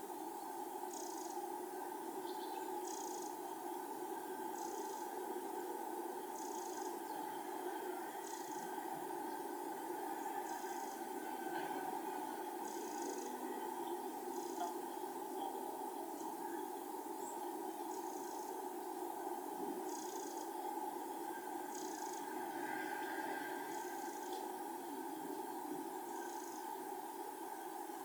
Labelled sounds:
Eurasian Wren (Troglodytes troglodytes)
- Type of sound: alarm call